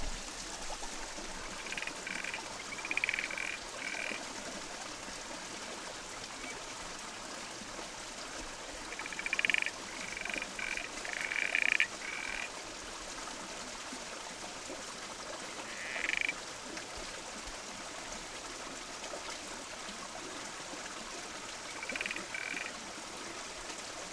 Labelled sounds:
Boana poaju
- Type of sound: advertisement call
- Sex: male
- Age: adult
- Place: Serra do Tabuleiro State Park, Santo Amaro da Imperatriz, State of Santa Catarina, Brazil
- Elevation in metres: 380
- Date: 2024-03-12 22:17